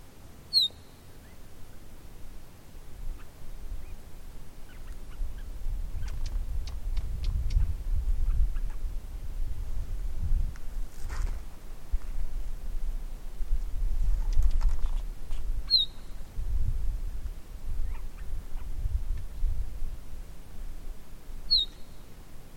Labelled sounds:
Palestine Sunbird (Cinnyris osea)
- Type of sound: call
- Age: adult
- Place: HaArava Region (near Eilat), Be'er Sheva, South District, Israel
- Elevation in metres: 190
- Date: 2018-02-14 15:00
- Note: No modification. The bird called (alarm call?) from the trees at the entrance of Timna Park